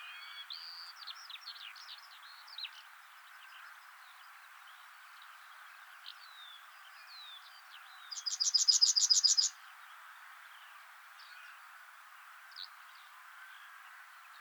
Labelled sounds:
Yellowhammer (Emberiza citrinella)
- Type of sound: song